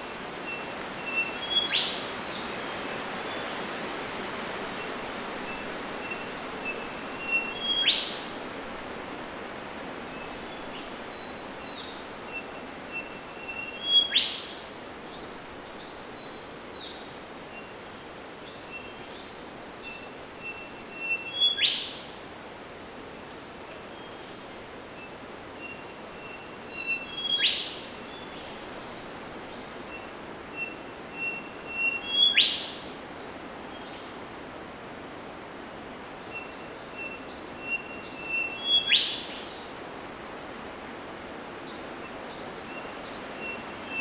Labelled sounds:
Australian Golden Whistler (Pachycephala pectoralis)
- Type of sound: call